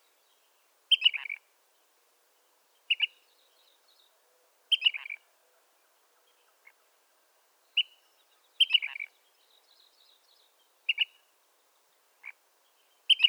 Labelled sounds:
Ash-throated Flycatcher (Myiarchus cinerascens)
- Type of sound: dawn song